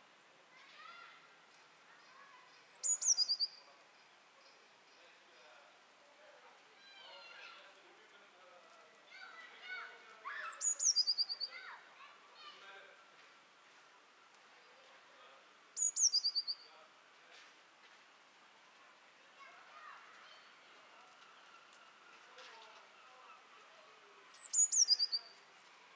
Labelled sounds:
Eurasian Blue Tit (Cyanistes caeruleus)
- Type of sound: song